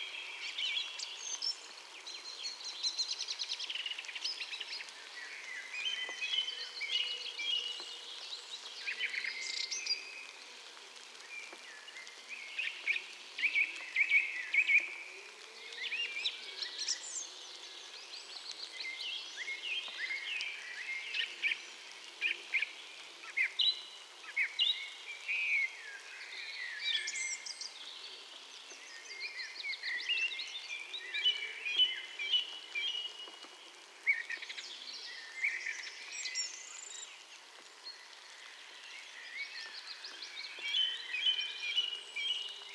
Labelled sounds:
Song Thrush (Turdus philomelos)
- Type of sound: song